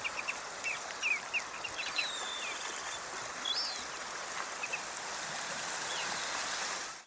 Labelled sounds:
Ruddy Turnstone (Arenaria interpres)
- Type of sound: call
- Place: Litoral de Moledo, Caminha, Viana do Castelo, Portugal
- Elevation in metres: 10
- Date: 2022-08-12 13:10